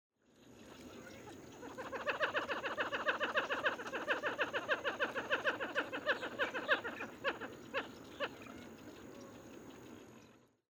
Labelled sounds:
Pied-billed Grebe (Podilymbus podiceps)
- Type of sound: call
- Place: Viera Wetlands, Florida, United States
- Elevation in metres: 10
- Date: 2013-12-01 09:00